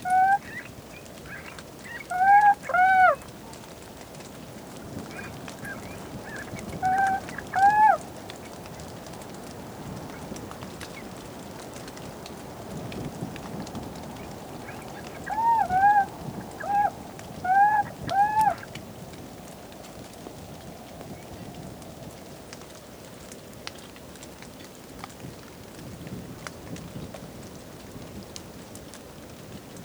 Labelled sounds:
Little Owl (Athene noctua)
- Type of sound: call